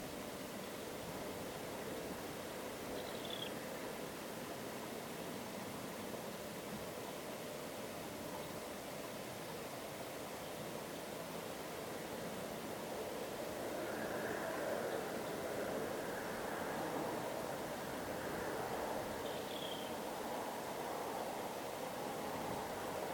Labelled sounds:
Dunlin (Calidris alpina)
- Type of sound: call, flight call, nocturnal flight call
- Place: Great Britain (near Meppershall), Central Bedfordshire, England, United Kingdom
- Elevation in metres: 70
- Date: 2020-03-04 04:25
- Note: Recorder runs all night. No modification to recording - 300Hz high-pass filter set on recorder. Apologies - I realised what it was almost immediately after I'd uploaded it as unknown